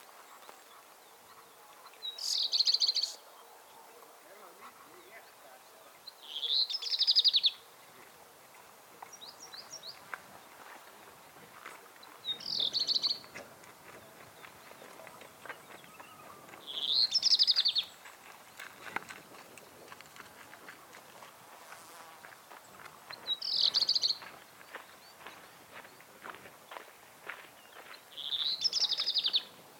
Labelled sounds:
Black Redstart (Phoenicurus ochruros)
- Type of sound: song
- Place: Ripollès (near Queralbs), Girona, Catalunya, Spain
- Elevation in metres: 2000
- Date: 2019-06-09 12:21
- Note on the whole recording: Crystallised song from an adult male Black Redstart. Background noise from passing pedestrians talking and, at one stage, a car rolling by, otherwise good acoustic conditions. High pass filter applied below 2kHz